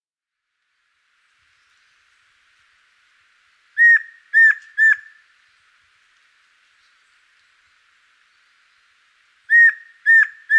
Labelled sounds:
Red-and-white Antpitta (Grallaria erythroleuca)
- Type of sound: song
- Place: Manu road high, Peru
- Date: 2009-07-19 14:30
- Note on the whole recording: ID certainty 100%. (Archiv. tape 541 side A track 105 seq. A)